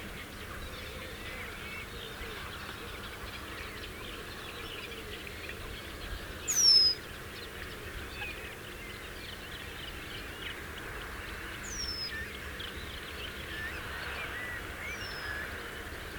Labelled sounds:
Eurasian Penduline Tit (Remiz pendulinus)
- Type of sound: song